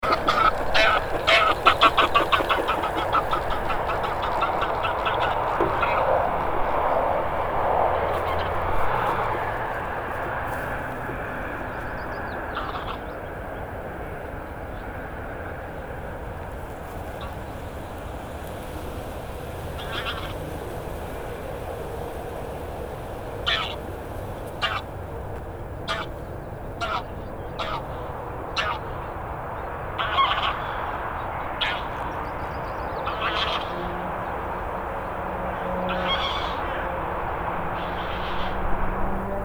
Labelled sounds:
Greylag Goose (Anser anser)
- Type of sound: call
- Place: Ypenburg, Den Haag, Netherlands
- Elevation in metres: 0
- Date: 2010-04-10 16:30
- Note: flying up from the water, then circling around my head